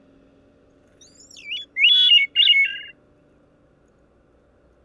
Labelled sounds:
Hermit Thrush (Catharus guttatus)
- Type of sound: song
- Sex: male
- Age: adult
- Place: Homer, Kenai Peninsula Borough, Alaska, United States
- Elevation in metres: 30
- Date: 2022-06-19 19:00